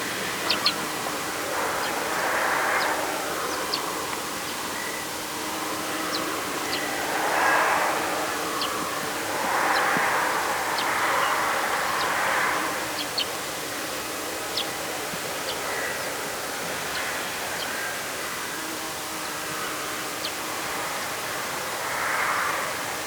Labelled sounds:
Tawny Pipit (Anthus campestris)
- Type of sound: "Conversation call", flight call
- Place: Genêts, Manche, Normandie, France
- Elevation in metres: 0
- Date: 2019-08-25 07:30